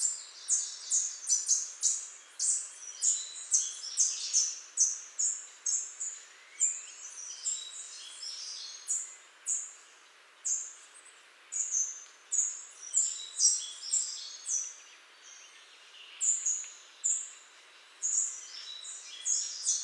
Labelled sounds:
Golden-browed Warbler (Basileuterus belli)
- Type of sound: call